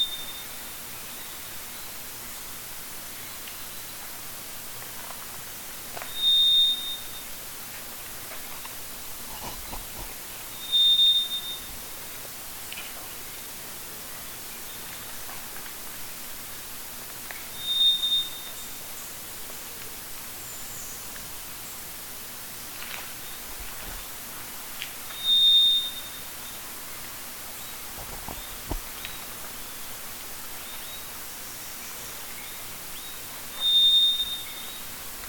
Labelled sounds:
Rufous-throated Solitaire (Myadestes genibarbis)
- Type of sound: call